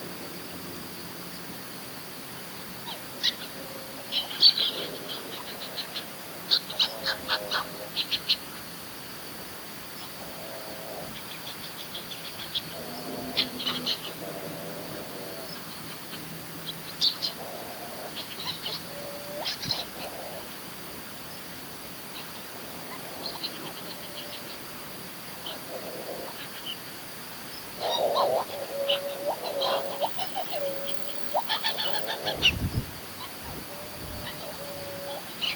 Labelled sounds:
Galapagos Petrel (Pterodroma phaeopygia)